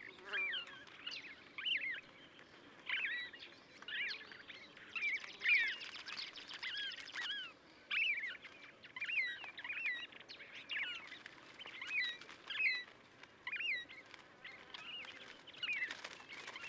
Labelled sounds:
Grey Hypocolius (Hypocolius ampelinus)
- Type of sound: call